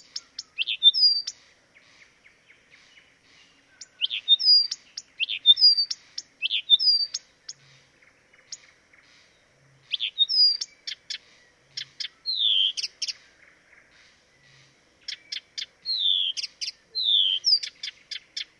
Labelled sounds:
Blyth's Reed Warbler (Acrocephalus dumetorum)
- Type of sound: song